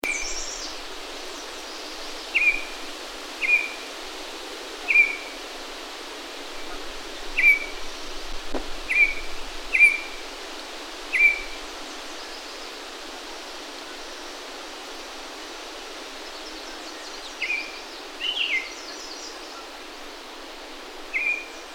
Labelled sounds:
Baltimore Oriole (Icterus galbula)
- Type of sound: song
- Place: 3 km south of Fishing Lake, SK, Canada
- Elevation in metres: 3
- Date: 2013-06-04 11:08